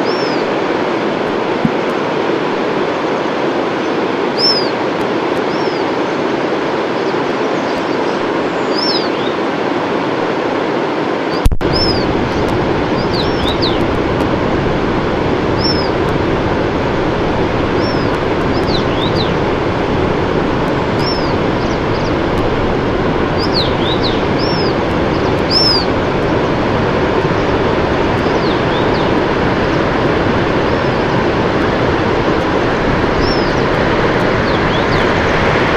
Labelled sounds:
Blyth's Rosefinch (Carpodacus grandis)
- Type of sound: call